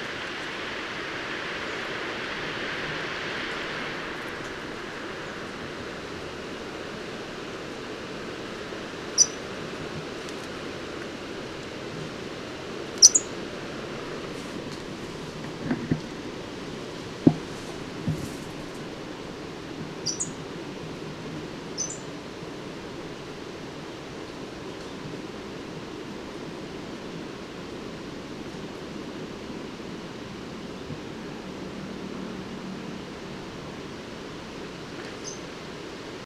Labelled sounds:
Gansu Leaf Warbler (Phylloscopus kansuensis)
- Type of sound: call